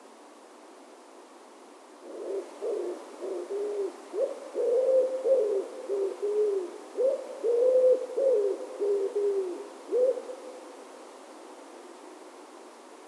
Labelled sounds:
Common Wood Pigeon (Columba palumbus)
- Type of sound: song
- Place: Stadtwald Augsburg, WEST OF LANGES GERÄUMT, Germany
- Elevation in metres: 500
- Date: 2015-08-14 09:00
- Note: im mixed forest -- sound was tarpped